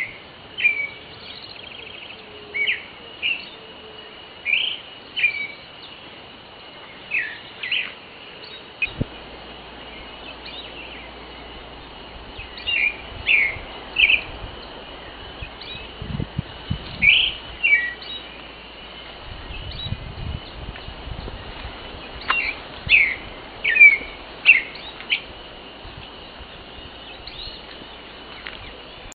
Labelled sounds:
Creamy-bellied Thrush (Turdus amaurochalinus)
- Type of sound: song